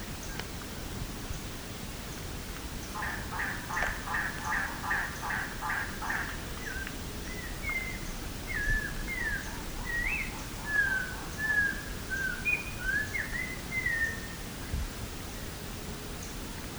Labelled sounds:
Elegant Trogon (Trogon elegans)
- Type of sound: song